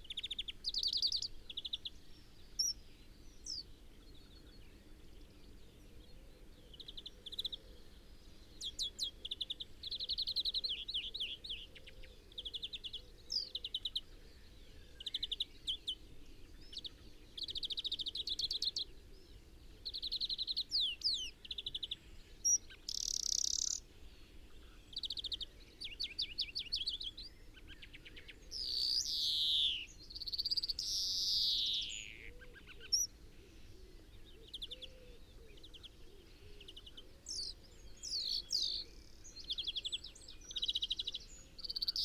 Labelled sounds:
European Greenfinch (Chloris chloris)